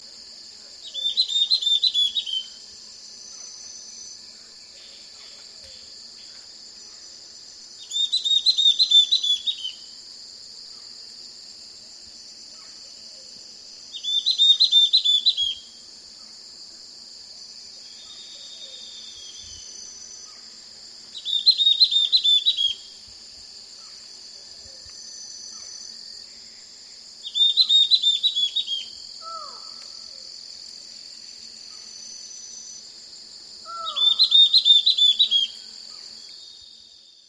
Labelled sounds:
Ferruginous-backed Antbird (Myrmoderus ferrugineus)
- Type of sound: song
- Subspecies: ferrugineus
- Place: Saül, French Guiana
- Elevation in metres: 220
- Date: 2017-08-26 07:00
- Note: In secondary growth. Sentier Roche Bateau